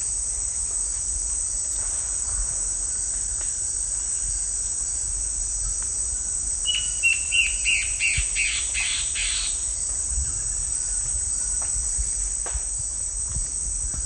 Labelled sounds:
Peruvian Warbling Antbird (Hypocnemis peruviana)
- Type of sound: song